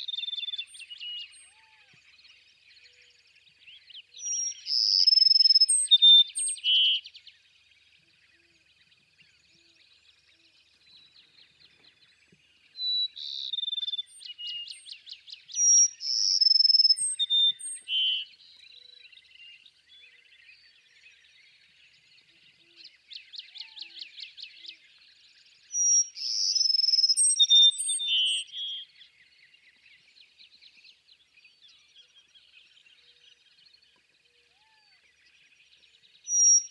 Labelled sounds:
Cassin's Sparrow (Peucaea cassinii)
- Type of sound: dawn song